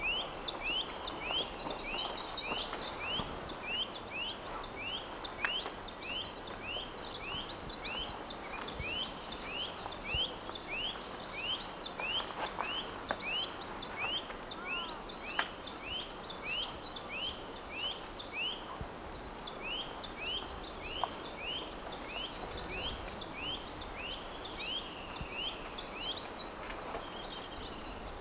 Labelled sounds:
Przevalski's Nuthatch (Sitta przewalskii)
- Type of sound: song
- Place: Huzhu Mountains, Qinghai, China
- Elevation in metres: 3000
- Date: 2013-06-03 09:00